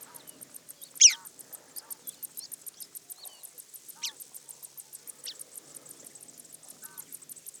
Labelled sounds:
Blyth's Pipit (Anthus godlewskii)
- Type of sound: flight call
- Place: Ögiy, Ulziit, Arkhangai, Mongolia
- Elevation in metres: 1300
- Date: 2022-09-09 08:00